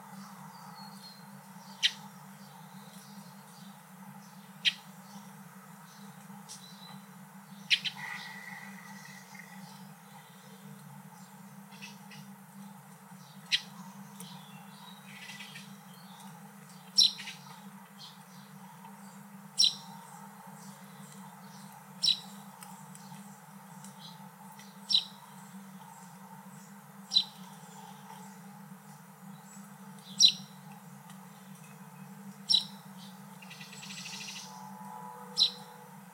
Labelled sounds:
House Sparrow (Passer domesticus)
- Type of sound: call